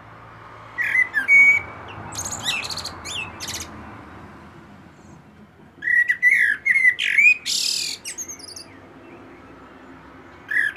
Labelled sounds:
Common Blackbird (Turdus merula)
- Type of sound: song